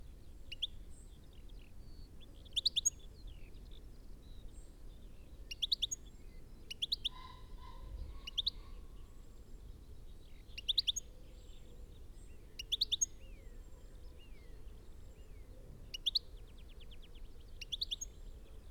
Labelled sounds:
European Goldfinch (Carduelis carduelis)
- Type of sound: call
- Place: Ryedale District (near West Lutton), North Yorkshire, England, United Kingdom
- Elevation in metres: 100
- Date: 2015-04-19 08:19